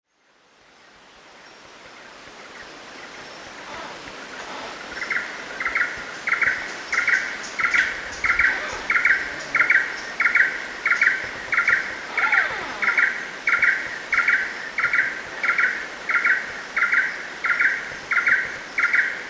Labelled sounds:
Blue-eared Barbet (Psilopogon duvaucelii)
- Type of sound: call
- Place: Seima Biodiversity Conservation Area, Cambodia
- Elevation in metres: 400